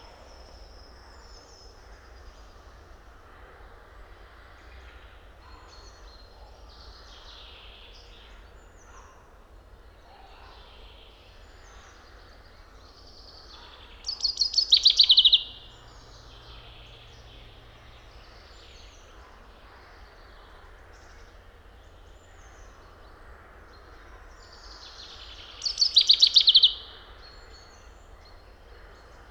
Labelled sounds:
Common Chaffinch (Fringilla coelebs)
- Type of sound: song